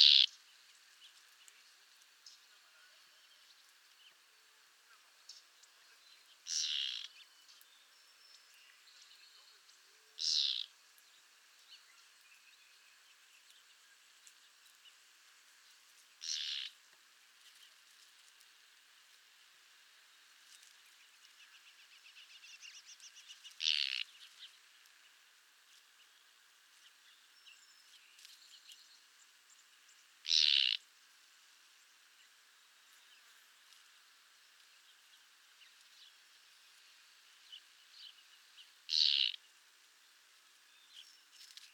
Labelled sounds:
Grass Wren (Cistothorus platensis)